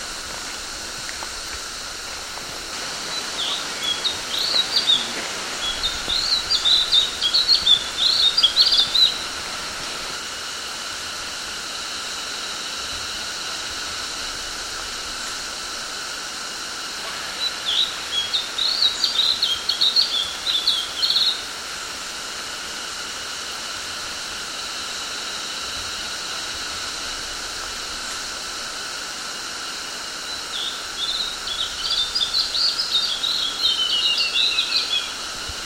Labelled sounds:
Turquoise Flycatcher (Eumyias panayensis)
- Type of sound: song
- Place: Lore Lindu National Park, Sulawesi, Indonesia
- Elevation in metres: 1900
- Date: 2013-09-28 15:00